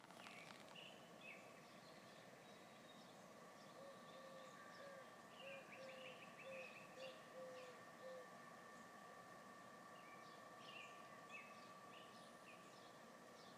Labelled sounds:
Yellow-breasted Chat (Icteria virens)
- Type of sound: song
- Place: Washington (near Everson), Whatcom County, Washington, United States
- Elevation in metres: 30
- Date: 2017-05-28 06:00
- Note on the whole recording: Audio is very poor. Bird sang for about an hour, from 5:45-6:45. Bizarre sequence of at least five different sounds, including whistling, chipping, car alarm (always in 3s), and tongue clicking. On this clip, bird is most clearly heard at 6s, 15s, 24s, and 30s. Note ECDO, AMRO, AMBU, and AMCR in background